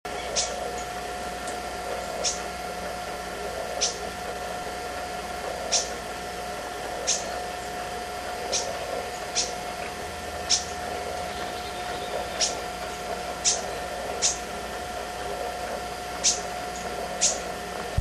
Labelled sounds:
Grey-throated Warbling Finch (Microspingus cabanisi)
- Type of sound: call
- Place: 09001 Coqueiro - São Lourenço do Sul, Rio Grande do Sul, Brazil
- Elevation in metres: 100
- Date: 2006-04-09 12:05